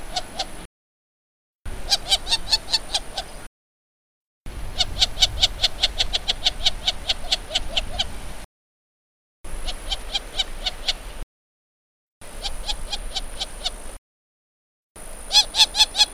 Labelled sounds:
Wattled Jacana (Jacana jacana)
- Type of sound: call